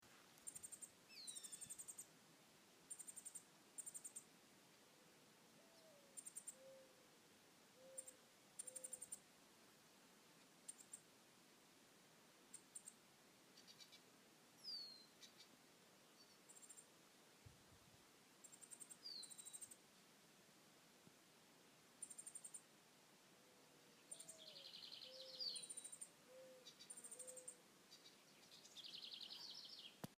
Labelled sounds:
Lesser Goldfinch (Spinus psaltria)
- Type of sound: call
- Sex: female, male
- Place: Dayton, Lyon County, Nevada, United States
- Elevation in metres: 1400
- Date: 2015-06-23 13:30
- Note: This was a female calling repeatedly from its nest in a 6-7ft high sagebrush about 10ft from me. There were at least 3 nestlings that were being fed periodically by the male while the female sat on the nest. I believe this call may have been related to our presence as we had inadvertently set up camp in the midst of a LEGO communal nesting site. For the most part they were unfazed but if we moved around a lot near a nest and the female was sitting on it she would make this call constantly (repeated high-pitched cheeping). The male meanwhile, is making a plaintive rather mournful call in the background and waiting until we seemed to not be looking to go in and feed the nestlings. After a few days of observation it seemed that the male would always make this call immediately prior to coming into the nest to feed and then again just after departing the nest and landing on a nearby branch. He would then go out again to forage